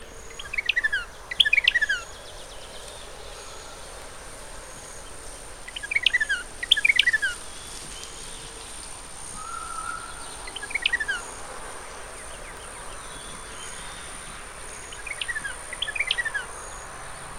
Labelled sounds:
White-bellied Wren (Uropsila leucogastra)
- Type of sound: song
- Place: La Pesca area, Tamaulipas, Mexico
- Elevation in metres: 0
- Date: 2000-06-10 07:00
- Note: ID certainty 100%. (Archiv. tape 105 side B track 14 seq. A)